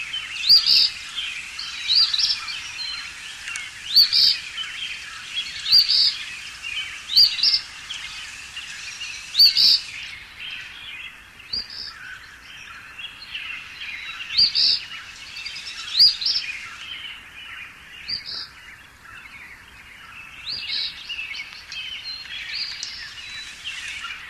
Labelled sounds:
Eastern Phoebe (Sayornis phoebe)
- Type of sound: song